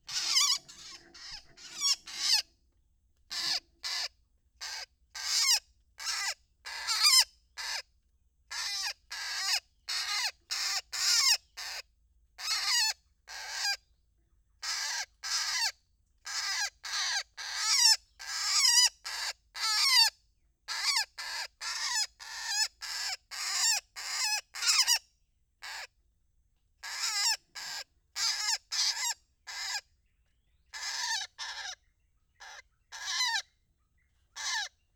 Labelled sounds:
Velasquez's Woodpecker (Melanerpes santacruzi)
- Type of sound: alarm call, call
- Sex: female
- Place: Anton Lizzardo, Alvarado, Veracruz, Mexico
- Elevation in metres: 40
- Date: 2020-08-26 09:30
- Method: field recording, in the hand
- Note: wildtronics mono amplified Tascam Dr05 Audacity normalized -10 db